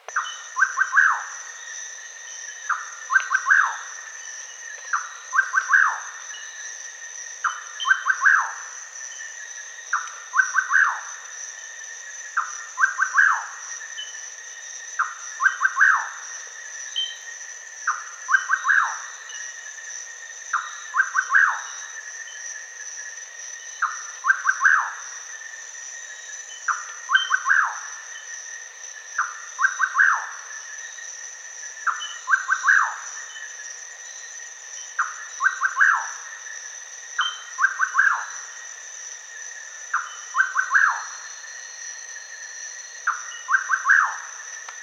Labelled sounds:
Rufous Nightjar (Antrostomus rufus)
- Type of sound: song
- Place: Road to Remanso, Lençois, Lencois-BA, Bahia, Brazil
- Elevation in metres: 480
- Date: 2004-09-19 00:00